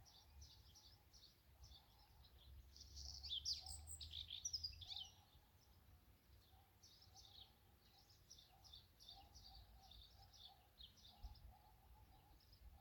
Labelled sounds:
Common Redstart (Phoenicurus phoenicurus)